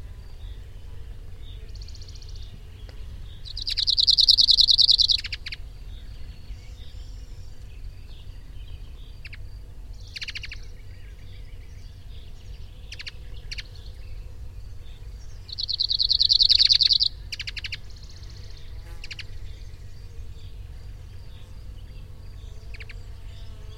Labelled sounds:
Cirl Bunting (Emberiza cirlus)
- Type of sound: song